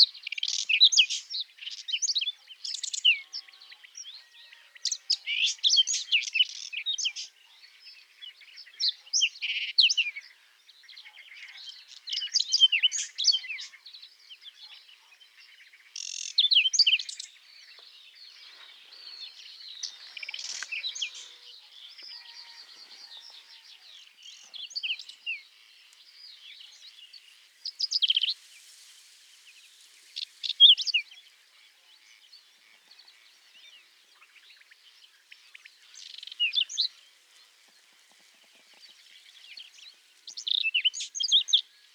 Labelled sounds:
Whinchat (Saxicola rubetra)
- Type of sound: song